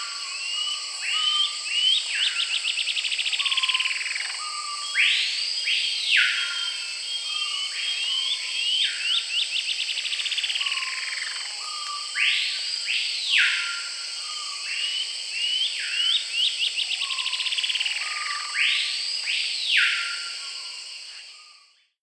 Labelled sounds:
Bluish-slate Antshrike (Thamnomanes schistogynus)
- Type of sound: song
- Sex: male
- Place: Reserva Natural Palmarí, Rio Javarí, AM, Brazil
- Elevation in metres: 79
- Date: 2020-10-05 08:30
- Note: Same ind. as XC594564